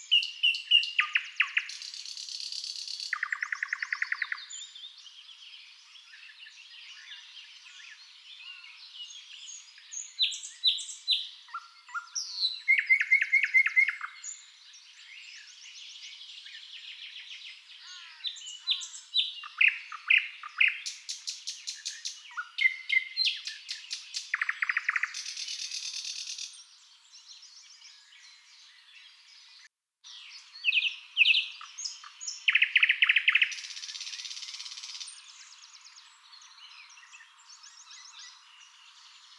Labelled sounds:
Thrush Nightingale (Luscinia luscinia)
- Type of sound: song